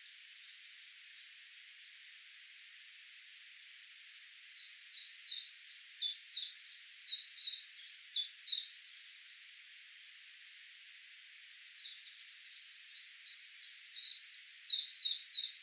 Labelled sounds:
Common Chiffchaff (Phylloscopus collybita)